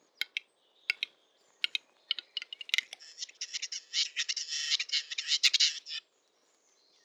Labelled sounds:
Western Capercaillie (Tetrao urogallus)
- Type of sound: song, song of victory, successfully chasing rival
- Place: Bellefontaine, Jura, Bourgogne-Franche-Comté, France
- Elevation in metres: 1100
- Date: 2021-04-23 07:00